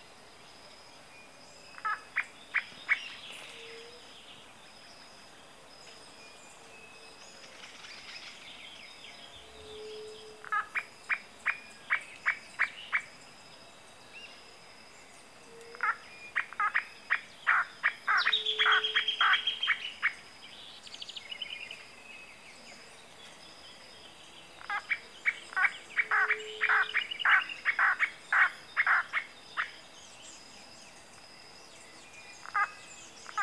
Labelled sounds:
Rio de Janeiro Antbird (Cercomacra brasiliana)